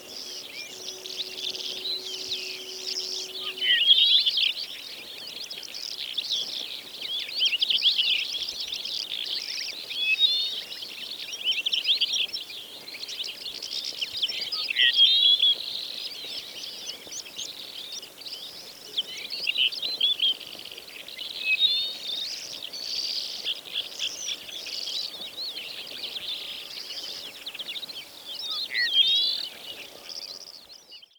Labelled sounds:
Dupont's Lark (Chersophilus duponti)
- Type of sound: song